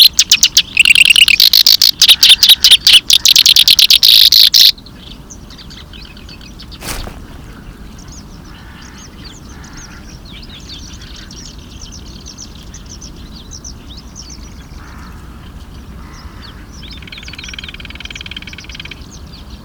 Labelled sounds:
Black-browed Reed Warbler (Acrocephalus bistrigiceps)
- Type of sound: song